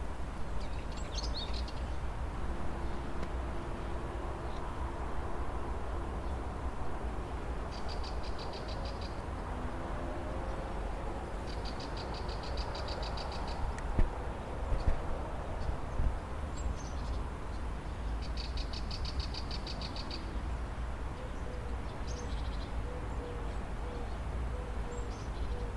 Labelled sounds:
Sardinian Warbler (Curruca melanocephala)